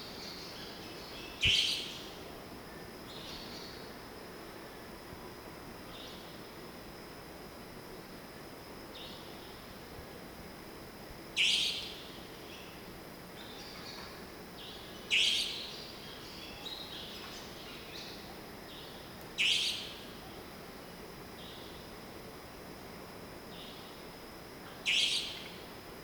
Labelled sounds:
Savanna Nightjar (Caprimulgus affinis)
- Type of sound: song